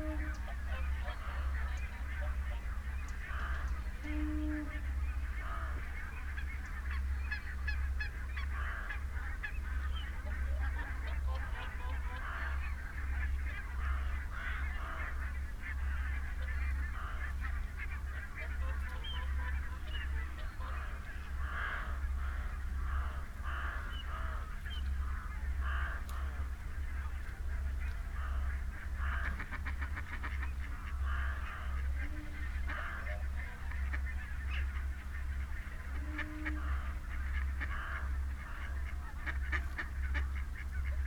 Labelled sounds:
Rook (Corvus frugilegus)